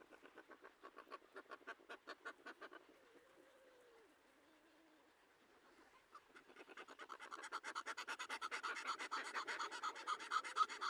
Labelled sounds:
Antarctic Petrel (Thalassoica antarctica)